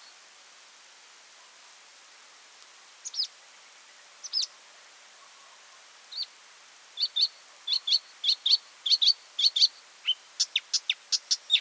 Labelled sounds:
Marsh Warbler (Acrocephalus palustris)
- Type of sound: song